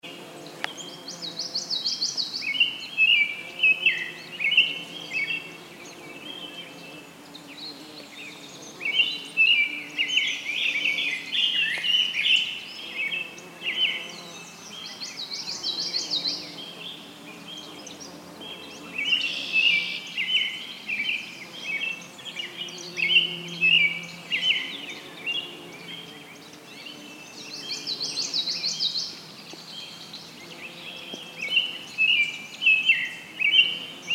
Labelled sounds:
American Robin (Turdus migratorius)
- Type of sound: song
- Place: Caroline (near Brooktondale), Tompkins County, New York, United States
- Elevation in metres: 460
- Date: 2019-06-07 09:00